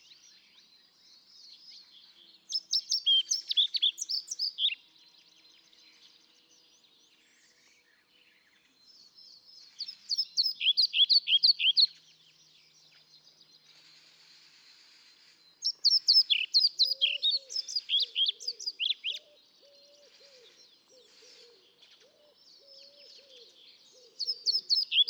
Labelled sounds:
European Pied Flycatcher (Ficedula hypoleuca)
- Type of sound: song